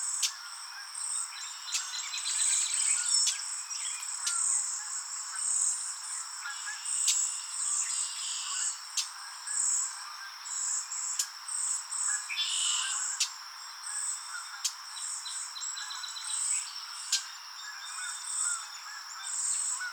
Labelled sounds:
Cedar Waxwing (Bombycilla cedrorum)
- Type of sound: begging call